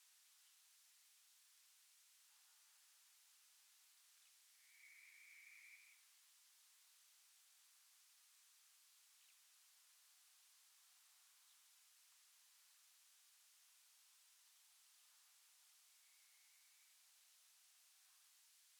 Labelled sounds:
Western Barn Owl (Tyto alba)
- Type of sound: call
- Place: Arnhem, Arnhem, Gelderland, Netherlands
- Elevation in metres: 10
- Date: 2017-10-26 01:25